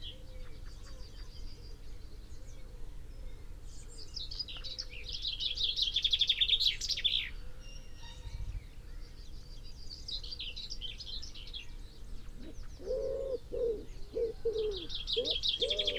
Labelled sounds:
Common Whitethroat (Curruca communis)
- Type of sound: song